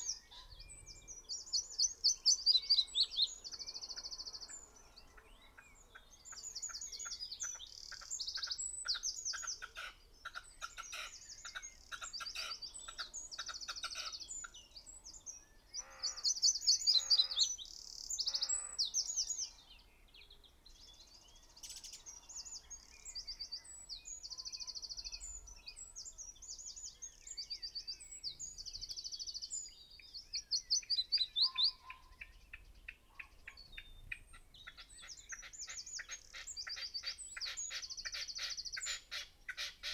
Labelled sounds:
Willow Warbler (Phylloscopus trochilus)
- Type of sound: song